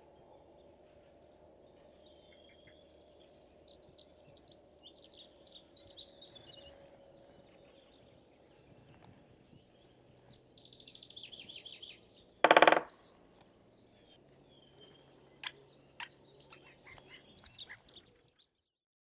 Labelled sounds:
Great Spotted Woodpecker (Dendrocopos major)